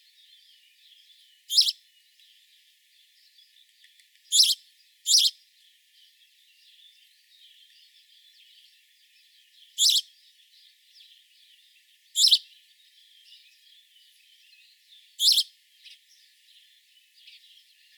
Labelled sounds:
House Sparrow (Passer domesticus)